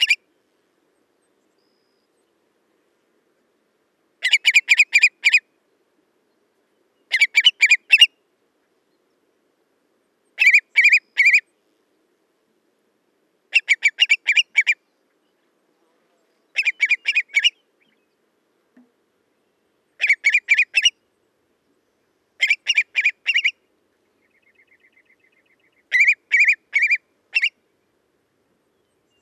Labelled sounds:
Long-billed Curlew (Numenius americanus)
- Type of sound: call